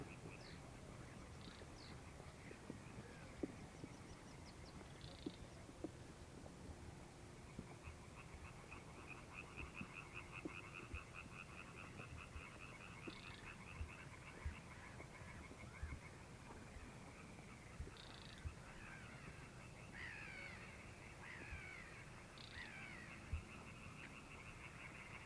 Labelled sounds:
Baillon's Crake (Zapornia pusilla)
- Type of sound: song
- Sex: male
- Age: adult
- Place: Arrondissement d'Abbeville (near Ponthoile), Somme, Hauts-de-France, France
- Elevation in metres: 0
- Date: 2022-05-28 00:24
- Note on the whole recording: Two singing males